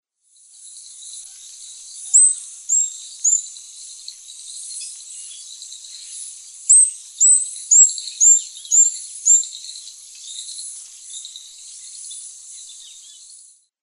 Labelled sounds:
Scaled Piculet (Picumnus squamulatus)
- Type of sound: song
- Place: San Pablo marsh, Carabobo, Venezuela
- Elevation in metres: 0
- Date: 1996-11-10 07:00
- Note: ID certainty 100%. (Archiv. tape 47 side A track 1 seq. A)